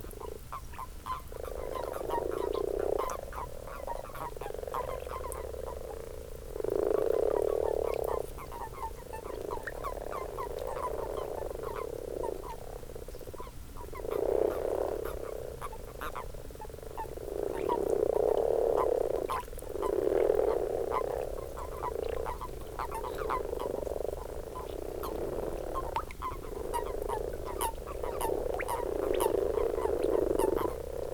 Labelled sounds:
Common Frog (Rana temporaria)
- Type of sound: advertisement call